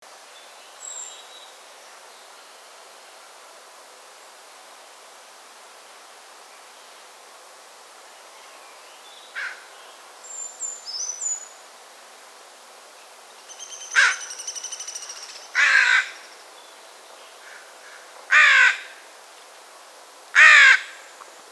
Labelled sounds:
Brown Creeper (Certhia americana)
- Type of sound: song
- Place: Kelley Point Park, North Portland, Multnomah County, Oregon, United States
- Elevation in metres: 10
- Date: 2020-04-10 13:09